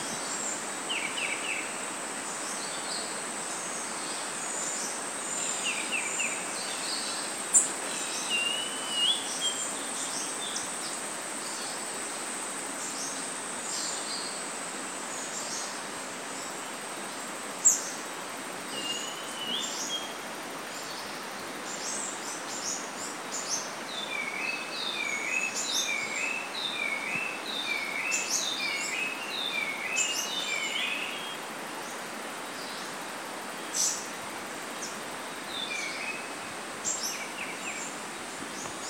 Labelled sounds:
Northern Schiffornis (Schiffornis veraepacis)
- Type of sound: song
- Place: Kuskawás, La Castilla, Matagalpa, Nicaragua
- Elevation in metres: 900
- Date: 2021-04-15 11:00
- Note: Broadleaf forest edge. Recording not modified